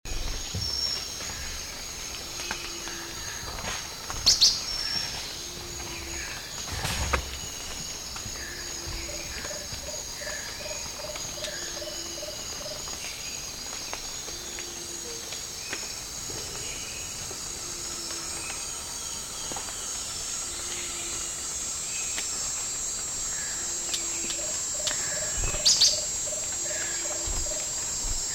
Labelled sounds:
Spot-backed Antbird (Hylophylax naevius)
- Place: PNN Chiribiquete, cunaré- Amú, Colombia
- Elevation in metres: 350
- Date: 2001-01-02